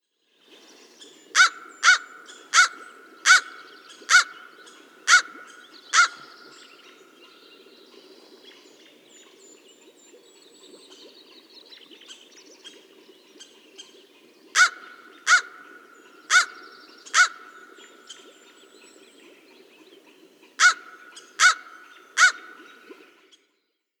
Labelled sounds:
American Crow (Corvus brachyrhynchos)
- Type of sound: call
- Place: Pierson Park, Larimer, Colorado, United States
- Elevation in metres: 2700
- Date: 2009-06-15 06:00
- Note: Distant solo bird, calling